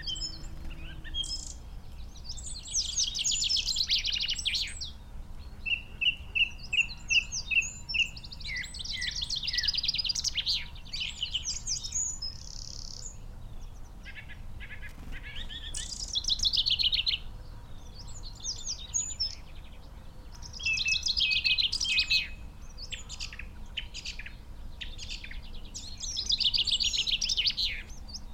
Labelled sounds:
Common Chaffinch (Fringilla coelebs)